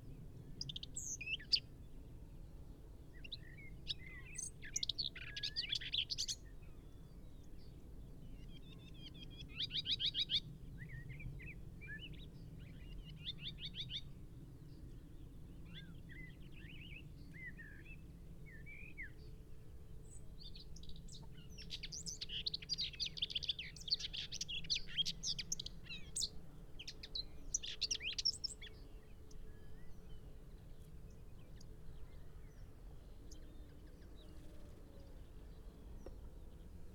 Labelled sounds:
Common Whitethroat (Curruca communis)
- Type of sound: song